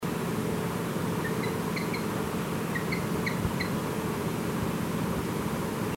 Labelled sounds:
Chestnut-bellied Thrush (Turdus fulviventris)
- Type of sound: call
- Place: Zamora-Chinchipe: Chinapinza at 1700 m, Ecuador
- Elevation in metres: 1700
- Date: 1990-09-20